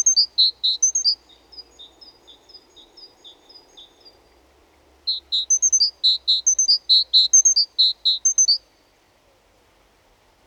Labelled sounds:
Great Tit (Parus major)
- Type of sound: song